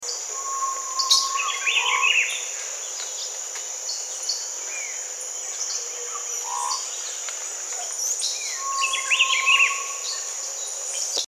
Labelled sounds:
Red-legged Tinamou (Crypturellus erythropus)
- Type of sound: song
- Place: Turiamo Road, PN Henri Pittier, Aragua, Venezuela
- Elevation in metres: 100
- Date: 2006-12-22 07:45